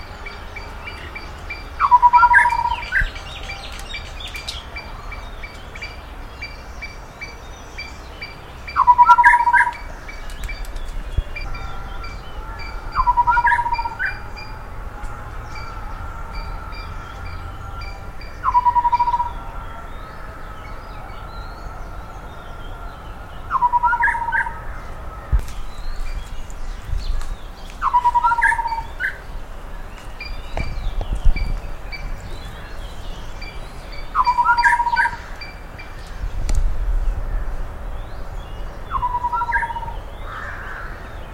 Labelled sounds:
Sri Lanka Scimitar Babbler (Pomatorhinus melanurus)
- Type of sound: song
- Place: Victoria park, Nuwara Eliya, Sri Lanka
- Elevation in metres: 1900
- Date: 2016-11-13 06:30